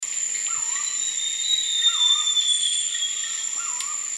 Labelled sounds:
Amazonian Grosbeak (Cyanoloxia rothschildii)
- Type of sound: song
- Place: Trilha do Buritizal - Serra do Viruá - Parque Nacional do Viruá, Brazil
- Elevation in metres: 90
- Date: 2010-08-07 08:30